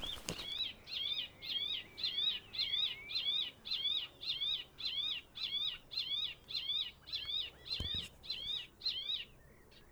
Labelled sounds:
Grey-eyed Greenlet (Hylophilus amaurocephalus)
- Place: Palmeiras, Bahia, Brazil
- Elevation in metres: 800
- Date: 2021-01-14 10:00